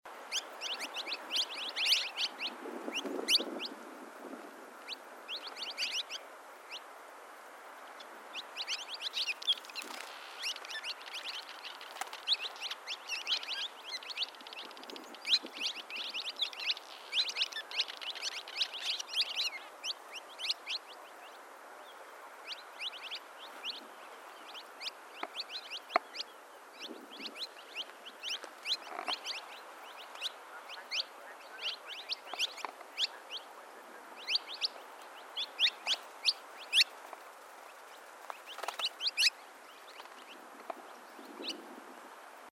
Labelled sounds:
Cave Swallow (Petrochelidon fulva)
- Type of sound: call
- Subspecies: pallida
- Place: Concan Bat Caves, S of Concan, Uvalde Co., TX, United States
- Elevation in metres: 375
- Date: 2008-04-27 19:00
- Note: Natural vocalizations from flock around nesting cave mouth. Flying mostly between 5-8m up. About 50+ individuals